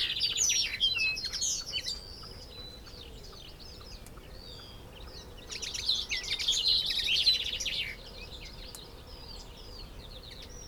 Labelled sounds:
Common Chaffinch (Fringilla coelebs)
- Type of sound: song